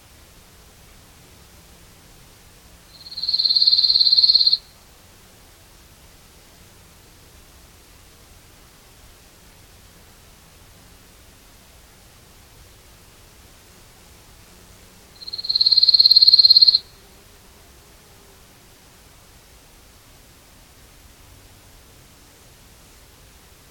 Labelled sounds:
Cirl Bunting (Emberiza cirlus)
- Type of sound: song